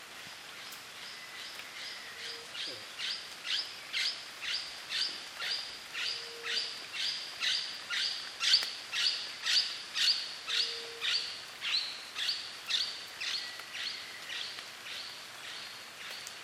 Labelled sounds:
Blue-headed Parrot (Pionus menstruus)
- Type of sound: flight call, song
- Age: adult
- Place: Cidelândia, Reserva da Suzano, Maranhão: BR, Brazil
- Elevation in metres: 320
- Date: 2022-12-03 8:03
- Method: in the hand